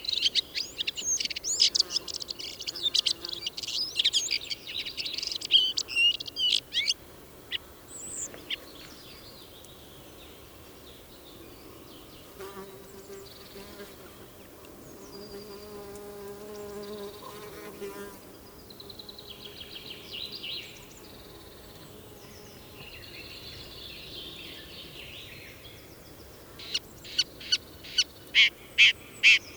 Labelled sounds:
Red-backed Shrike (Lanius collurio)